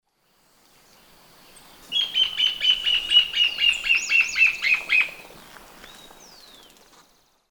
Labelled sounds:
Pacific Hornero (Furnarius cinnamomeus)
- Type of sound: song
- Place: Loja: 2 km E Cariamanga, Ecuador
- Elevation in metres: 2300